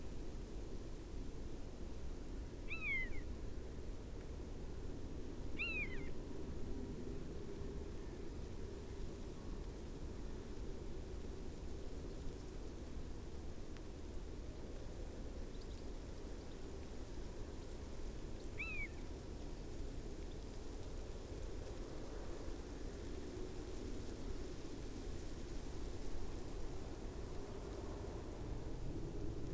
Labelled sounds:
Common Buzzard (Buteo buteo)
- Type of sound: call, flight call
- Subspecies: buteo
- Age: adult
- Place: Ryedale District (near West Lutton), North Yorkshire, England, United Kingdom
- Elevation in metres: 90
- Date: 2021-10-26 07:58